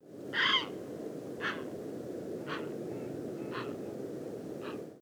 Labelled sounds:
Grey Heron (Ardea cinerea)
- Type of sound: flight call
- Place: Kuş cenneti kuş gözlem kulesi, Silifke, Mersin, Turkey
- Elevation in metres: 0
- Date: 2020-12-20 14:10
- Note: High-pass filtered (500Hz, 12dB). d-100 + em172 clippy